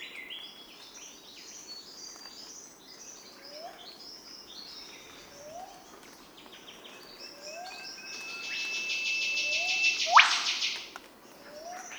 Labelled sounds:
Rufous Scrubbird (Atrichornis rufescens)
- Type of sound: song